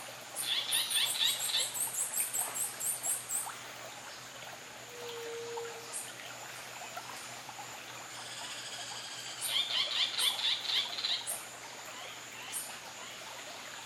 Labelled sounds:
Pale-bellied Tyrant-Manakin (Neopelma pallescens)
- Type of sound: song
- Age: adult
- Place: Taquaral de Goiás, Taquaral de Goiás, Goiás, Brazil
- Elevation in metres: 750
- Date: 2023-02-27 15:48
- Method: in the hand